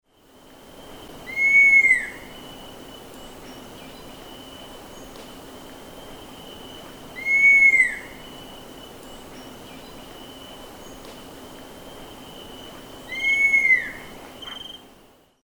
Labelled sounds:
Scaled Fruiteater (Ampelioides tschudii)
- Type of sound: song
- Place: Napo: Cord. de los Guacamayos (1700-1800 m), Ecuador
- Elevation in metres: 1700
- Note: Moore et al. 2013: Bird Sounds of Ecuador DVD Edited (2nd song replaced with 1st)